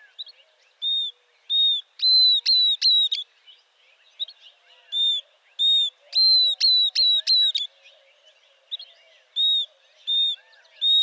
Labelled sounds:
Northern Beardless Tyrannulet (Camptostoma imberbe)
- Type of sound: dawn song